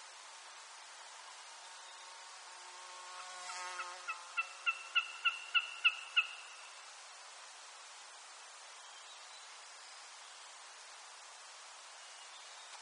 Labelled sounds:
Wilson's Snipe (Gallinago delicata)
- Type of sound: call